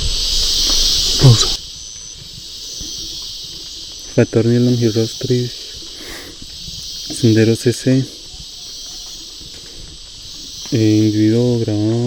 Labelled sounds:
Long-billed Hermit (Phaethornis longirostris)
- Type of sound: song